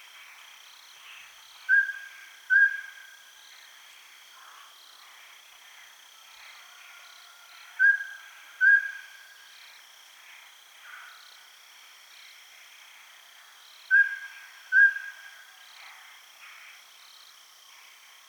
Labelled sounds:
Mountain Scops Owl (Otus spilocephalus)
- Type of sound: song